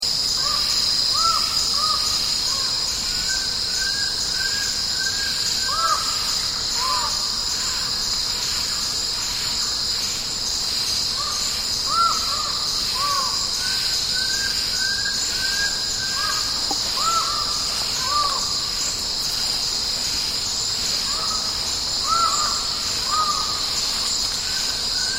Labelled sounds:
Collared Forest Falcon (Micrastur semitorquatus)
- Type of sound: song
- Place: Sachavacayoc Lodge, Tambopata, Peru
- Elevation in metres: 270
- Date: 2003-10-04 8:20
- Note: a pair. not seen. Certainty 90%. ID by Dan Lane